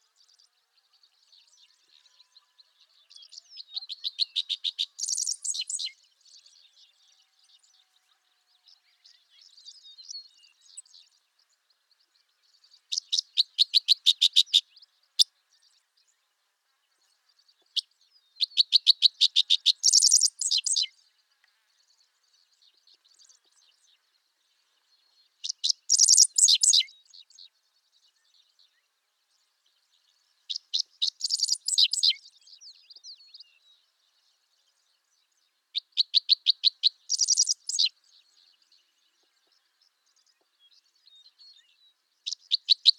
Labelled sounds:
Dickcissel (Spiza americana)
- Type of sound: song